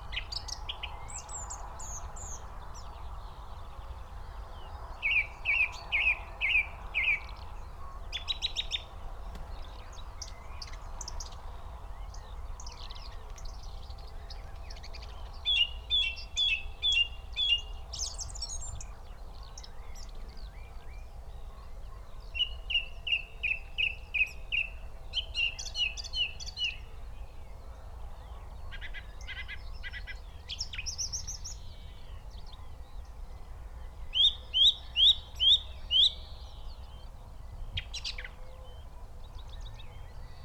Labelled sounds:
Song Thrush (Turdus philomelos)
- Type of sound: song